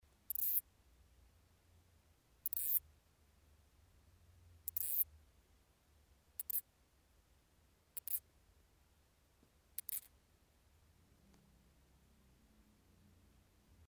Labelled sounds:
Cyprian Plump Bush-cricket (Isophya mavromoustakisi)
- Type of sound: song
- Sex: male
- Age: adult
- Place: Chandria, Limassol, Cyprus
- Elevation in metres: 1200
- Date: 2013-06-18 21:30